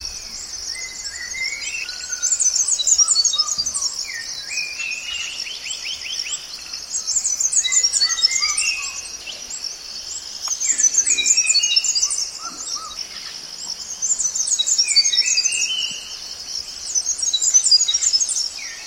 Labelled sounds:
Black-crowned White-eye (Zosterops atrifrons)
- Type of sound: song
- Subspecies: atrifrons
- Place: Tangkoko Nature Reserve, Sulawesi, Indonesia
- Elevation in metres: 10
- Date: 2013-09-20 11:30